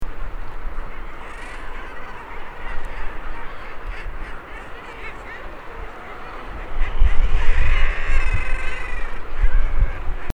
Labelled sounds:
Common Murre (Uria aalge)
- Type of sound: call
- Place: Virkie, Shetland Islands, Scotland, United Kingdom
- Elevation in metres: 50
- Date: 2020-04-17 14:30
- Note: Calls from birds at colony